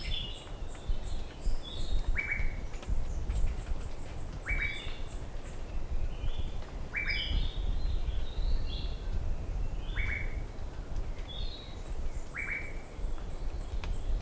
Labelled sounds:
Schwartz's Antthrush (Chamaeza turdina)
- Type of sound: call
- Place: PNN Cueva de los Guácharos, Acevedo, Huila, Colombia
- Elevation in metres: 1810
- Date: 2001-11-01